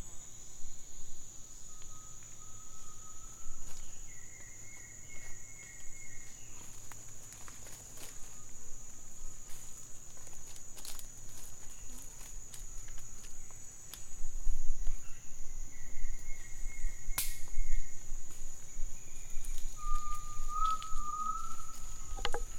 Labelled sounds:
Undulated Tinamou (Crypturellus undulatus)
- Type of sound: song